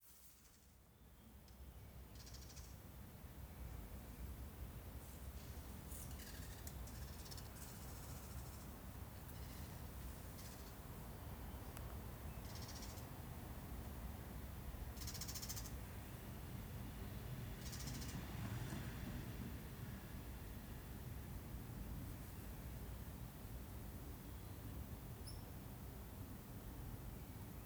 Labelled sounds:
Black Redstart (Phoenicurus ochruros)
- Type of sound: aberrant, alarm call
- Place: Arrondissement Leuven (near Leuven), Vlaams-Brabant, Vlaams Gewest, Belgium
- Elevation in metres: 20
- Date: 2024-04-09 20:51